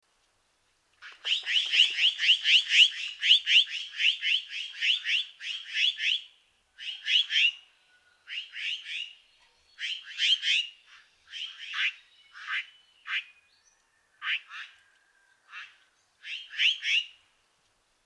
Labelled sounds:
Transvolcanic Jay (Aphelocoma ultramarina)
- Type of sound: call
- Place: Cerro La Bufa, San Sebastián del Oeste, Jalisco, Mexico
- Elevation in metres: 2500
- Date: 2015-05-26 15:00
- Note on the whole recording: calls from the same flock as in XC265478, in response to playback